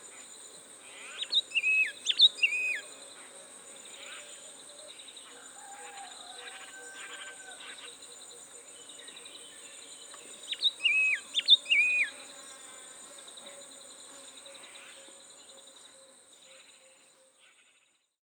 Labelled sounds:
White-shouldered Black Tit (Melaniparus guineensis)
- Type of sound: song